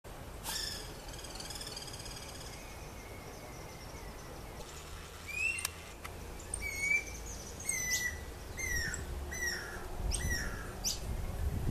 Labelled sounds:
Guira Cuckoo (Guira guira)
- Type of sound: call, flight call, song
- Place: Getúlio Vargas, Getúlio Vargas, Rio Grande do Sul, Brazil
- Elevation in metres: 700
- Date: 2014-09-07 17:01